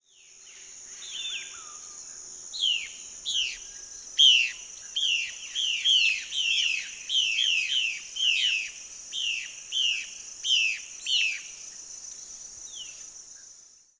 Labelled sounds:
Violaceous Jay (Cyanocorax violaceus)
- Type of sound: call
- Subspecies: violaceus
- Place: Arutam community, Ecuador
- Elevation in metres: 950
- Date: 2015-02-13 18:00